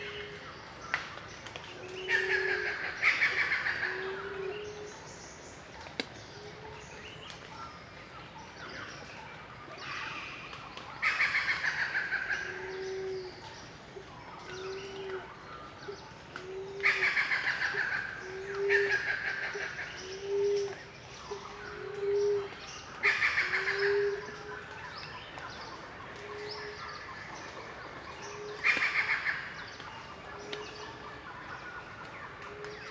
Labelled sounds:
Stork-billed Kingfisher (Pelargopsis capensis)
- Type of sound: call